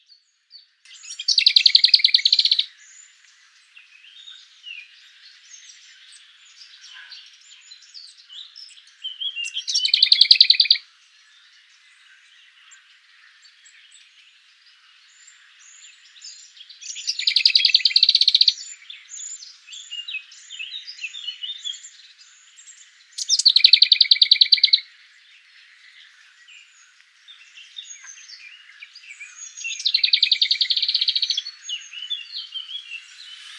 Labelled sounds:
Lesser Whitethroat (Curruca curruca)
- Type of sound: song
- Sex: male
- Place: Vulturu, Comuna Maliuc, Județul Tulcea, Romania
- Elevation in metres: 0
- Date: 2014-06-27 07:00